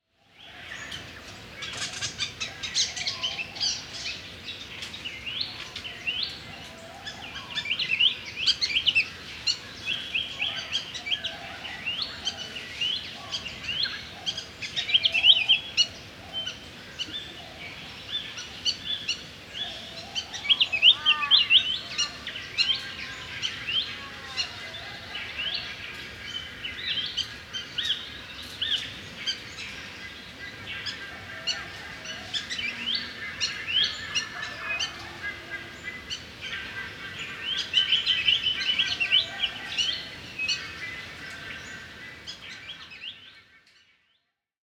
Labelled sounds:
Fairy Gerygone (Gerygone palpebrosa)
- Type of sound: call, song
- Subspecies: personata
- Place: Coen River, Oyala Thumotang National Park, Queensland, Australia
- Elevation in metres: 80
- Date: 2018-08-30 08:00
- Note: Soft calls and a few brief song phrases